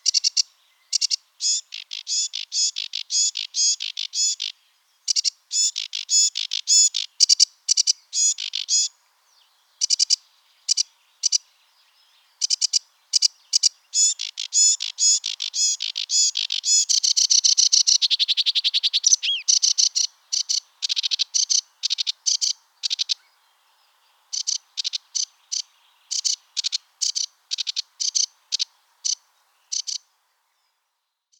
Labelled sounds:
Sedge Warbler (Acrocephalus schoenobaenus)
- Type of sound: song